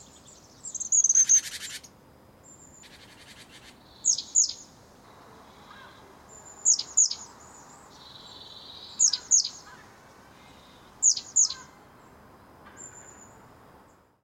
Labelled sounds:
Long-tailed Tit (Aegithalos caudatus)
- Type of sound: call